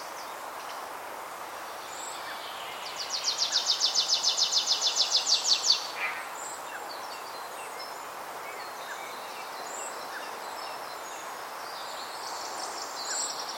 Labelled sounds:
Tree Pipit (Anthus trivialis)
- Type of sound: song